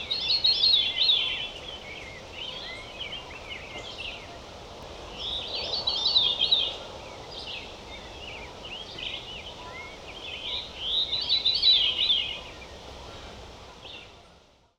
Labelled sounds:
Veery (Catharus fuscescens)
- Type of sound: song